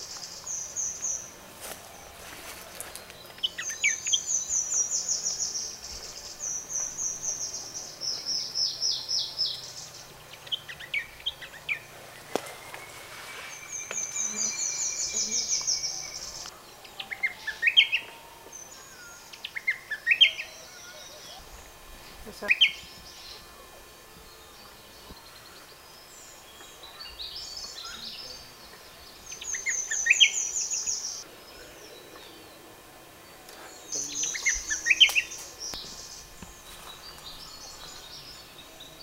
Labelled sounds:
Archbold's Newtonia (Newtonia archboldi)
- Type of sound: song